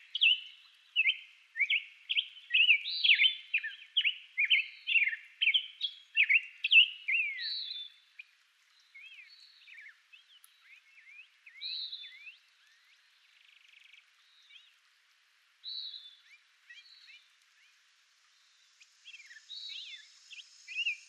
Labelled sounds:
Black-headed Grosbeak (Pheucticus melanocephalus)
- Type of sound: song